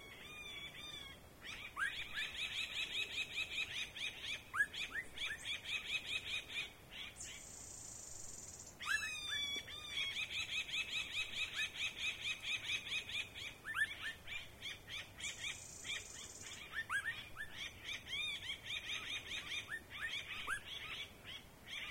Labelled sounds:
Blackish Tapaculo (Scytalopus latrans)
- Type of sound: song